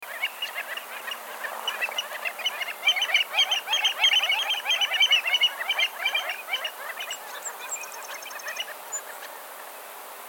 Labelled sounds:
American Avocet (Recurvirostra americana)
- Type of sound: alarm call
- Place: Palo Alto Baylands, Santa Clara, California, United States
- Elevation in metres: 0
- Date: 2012-04-21 07:40
- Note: Alarm calls from a group of 15-20 avocets as a Northern Harrier flew over. Recorded with internal microphone of Tascam DR-07